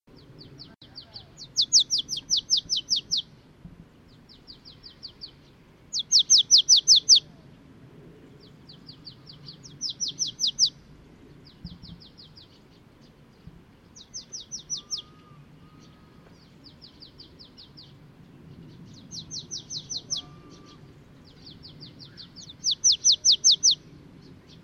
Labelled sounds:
Marsh Tit (Poecile palustris)
- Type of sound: song
- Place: Horni Lipka, Kralicky Sneznik Mts., Eastern Bohemia, Czech Republic
- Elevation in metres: 600
- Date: 2010-04-02 18:40